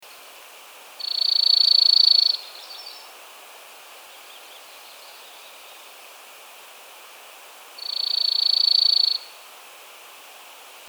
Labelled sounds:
Dark-eyed Junco (Junco hyemalis)
- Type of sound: song
- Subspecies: hyemalis
- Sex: male
- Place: Denali Wilderness Within Denali National Park, Denali, Alaska (approx location), United States
- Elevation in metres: 600
- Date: 2015-05-29 13:32